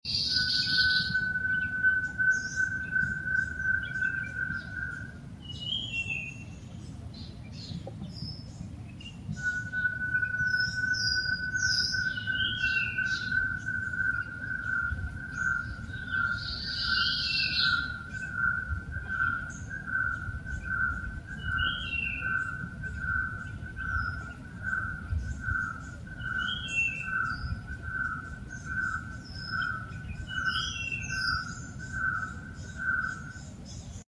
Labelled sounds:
Green-legged Partridge (Tropicoperdix chloropus)
- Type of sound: song
- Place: Lan Sak, Uthai Thani, Thailand
- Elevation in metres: 200
- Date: 2016-08-10 09:00